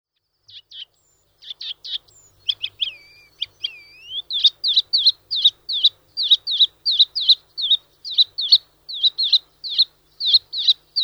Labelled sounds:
Icterine Warbler (Hippolais icterina)
- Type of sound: song
- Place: Tørring Mark, Ry, Skanderborg Municipality, Central Denmark Region, Denmark
- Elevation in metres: 90
- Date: 1983-05-29 10:00